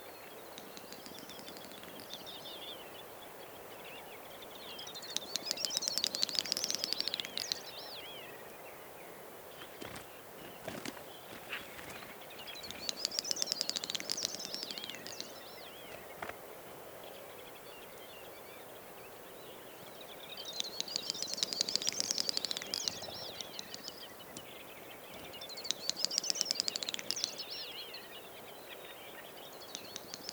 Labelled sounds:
Great Snipe (Gallinago media)
- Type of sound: lekking display male